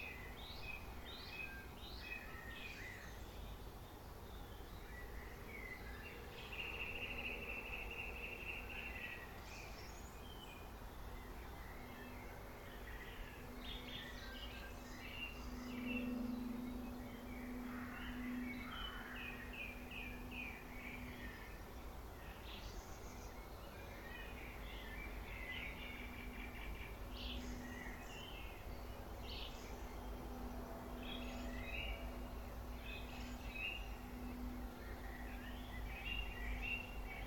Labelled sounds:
Song Thrush (Turdus philomelos)
- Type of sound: song